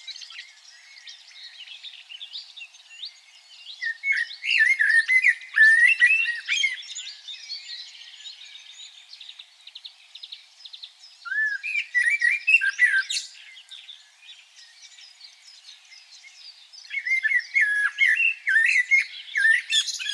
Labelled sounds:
Common Blackbird (Turdus merula)
- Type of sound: song